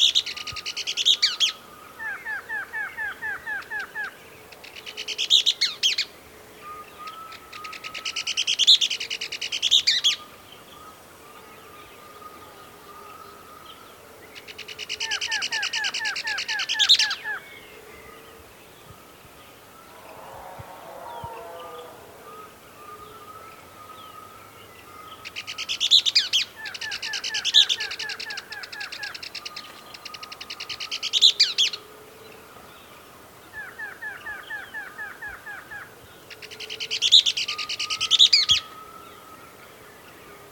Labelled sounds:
Mouse-colored Tyrannulet (Phaeomyias murina)
- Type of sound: song